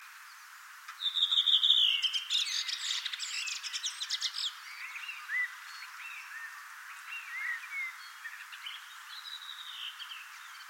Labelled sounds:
Redwing (Turdus iliacus)
- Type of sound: song
- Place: Hansmyra, Straumsbukta, Norway
- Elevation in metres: 90
- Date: 2016-04-26 03:00
- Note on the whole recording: H5 and Telinga stereo , over-night recording 14 meter up in spruce tree